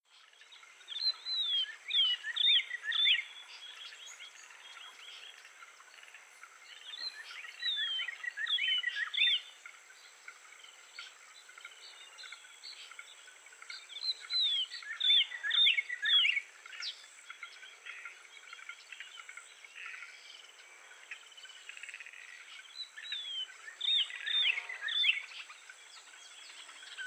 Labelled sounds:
White-browed Robin-Chat (Cossypha heuglini)
- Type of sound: song
- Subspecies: heuglini
- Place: Réserve de la Rusizi, Burundi
- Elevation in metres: 800
- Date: 2020-02-02 10:45
- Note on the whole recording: Apparently duetting; ID based on comment by J. Bradley (forum)